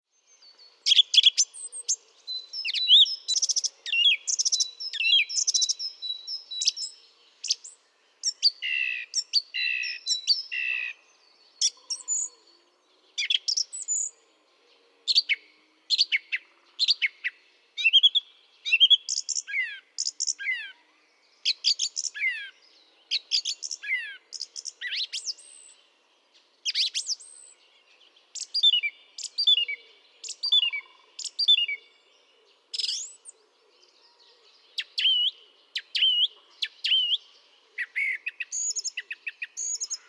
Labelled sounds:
Song Thrush (Turdus philomelos)
- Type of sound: song
- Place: Källedalen, Fröstorp, Tibro, Västergötland, Sweden
- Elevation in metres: 140
- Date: 2018-04-22 06:19